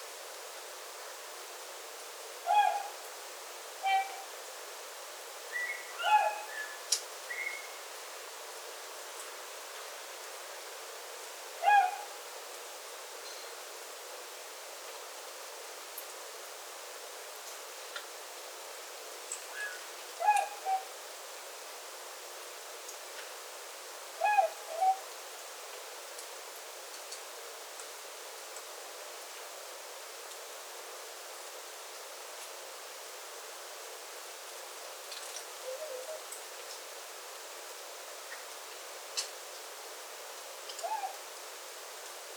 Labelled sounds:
Tundra Swan (Cygnus columbianus)
- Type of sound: flight call, nocturnal flight call
- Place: tuin Guus, Laplacestraat Amsterdam, Netherlands
- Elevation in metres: 0
- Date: 2021-12-17 01:12
- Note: This is the first ever over my garden since the (day) observations started in june 1992. No Whooper Swan, as far as I can hear ... Recorded with two Primo 172 mics in my urban garden in Amsterdam-Watergraafsmeer (east part of the city), surrounded by houses of 10 meters high. The garden itself is at 5 meter below sea level